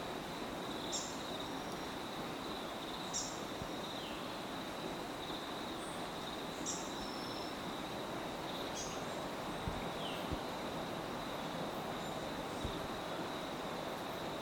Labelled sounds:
Giant Sunbird (Dreptes thomensis)
- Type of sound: song